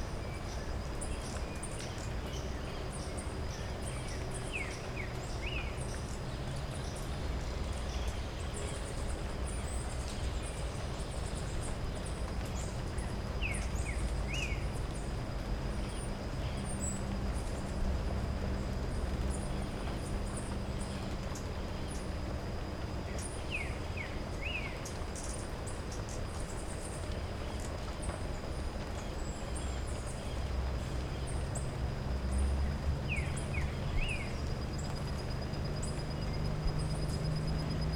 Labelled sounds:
Streaked Saltator (Saltator striatipectus)